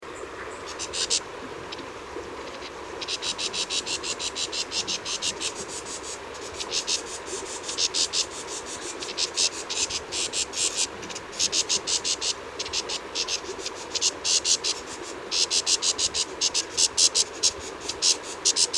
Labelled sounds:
Tasmanian Scrubwren (Sericornis humilis)
- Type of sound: call
- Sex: female
- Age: adult
- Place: Eugenana, Devonport City Council, Tasmania, Australia
- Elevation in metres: 30
- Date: 2020-06-11 09:00
- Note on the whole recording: Territorial dispute? Another scrubwren in the background